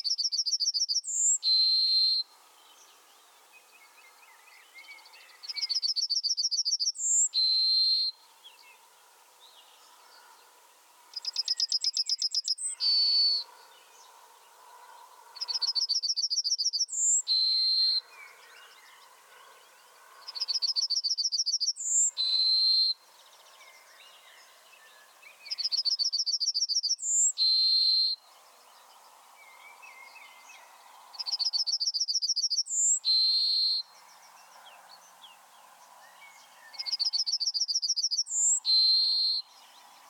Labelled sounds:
Yellowhammer (Emberiza citrinella)
- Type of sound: song